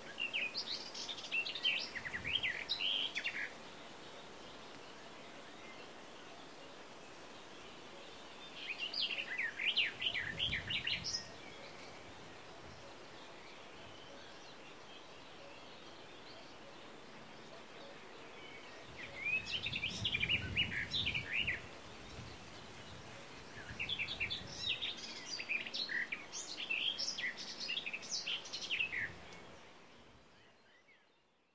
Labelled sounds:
Garden Warbler (Sylvia borin)
- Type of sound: song